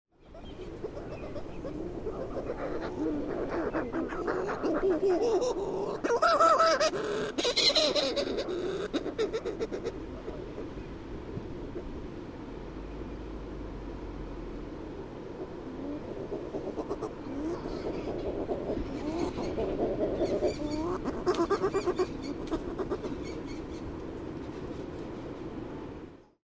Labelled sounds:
Short-tailed Shearwater (Ardenna tenuirostris)
- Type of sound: call
- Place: The Neck Rookery, Bruny, Tasmania, Australia
- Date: 2023-10-30 20:00